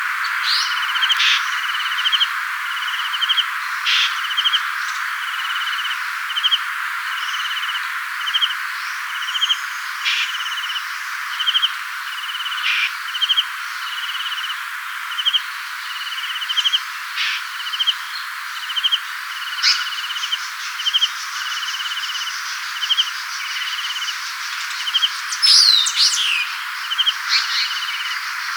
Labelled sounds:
Baglafecht Weaver (Ploceus baglafecht)
- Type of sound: call, song
- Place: National Museums of Kenya, Nairobi, Kenya
- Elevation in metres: 1700
- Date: 2022-04-10 07:00